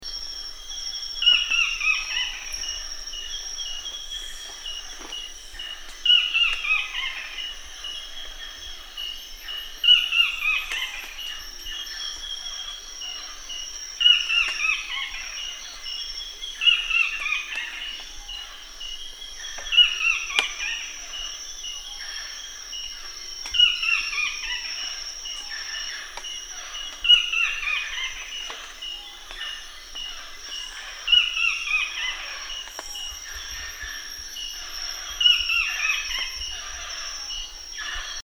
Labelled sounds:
Buff-throated Foliage-gleaner (Automolus ochrolaemus)
- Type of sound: song
- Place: Porto Velho, Rondônia, Brazil
- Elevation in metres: 120
- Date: 2015-08-08 06:30